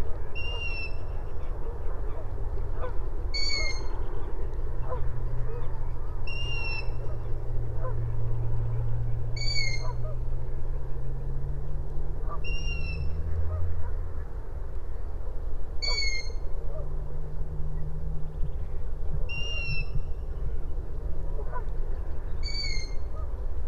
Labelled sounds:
Long-eared Owl (Asio otus)
- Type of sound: begging call